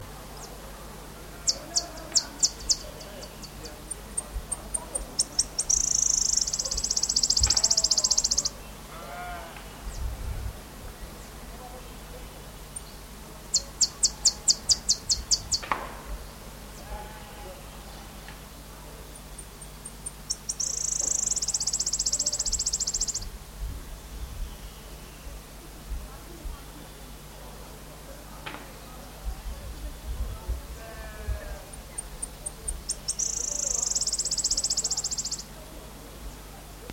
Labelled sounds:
Gansu Leaf Warbler (Phylloscopus kansuensis)
- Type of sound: song
- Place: Qinghai; one hour from Xining, China
- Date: 2005-06-22
- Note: Previously published on AVoCet as AV5418. Certainty: 100%. ID determined by: not specifically indicated; recordist normally sees birds recorded and indicates if any question; very like recordings by P. Round. GPS: GeoHack